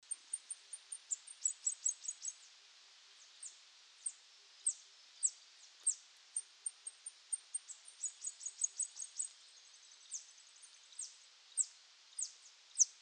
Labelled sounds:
Gansu Leaf Warbler (Phylloscopus kansuensis)
- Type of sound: song
- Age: adult
- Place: Hubei Sheng, China
- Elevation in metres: 2600
- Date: 2021-05-15 12:23